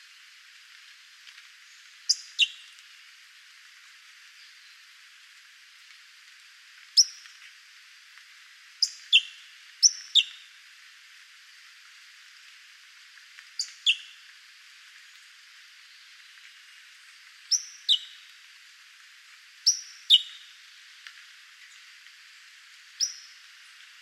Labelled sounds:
Orange-throated Tanager (Wetmorethraupis sterrhopteron)
- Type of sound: call
- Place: Nangaritza, Zamora-Chinchipe, Ecuador
- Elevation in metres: 1100
- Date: 2015-07-22 08:00